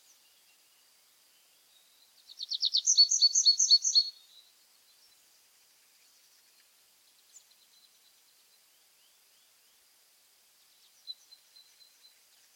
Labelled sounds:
Semicollared Flycatcher (Ficedula semitorquata)
- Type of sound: song